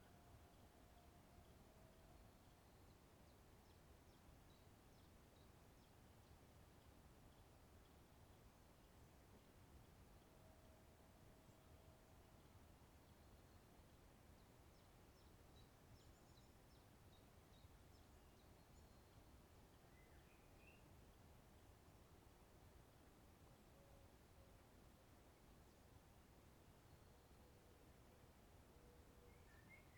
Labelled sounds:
Common Chiffchaff (Phylloscopus collybita)